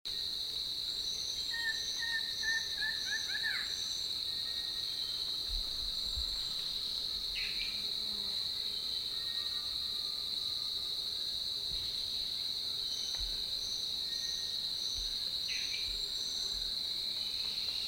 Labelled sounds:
Plain-winged Antshrike (Thamnophilus schistaceus)
- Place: PNN Chiribiquete, mesay Alto, Colombia
- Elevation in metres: 350
- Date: 2000-01-01